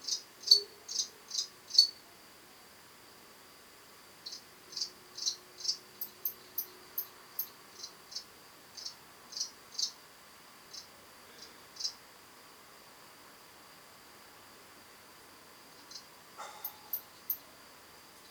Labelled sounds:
Two-spotted Cricket (Gryllus bimaculatus)
- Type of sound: calling song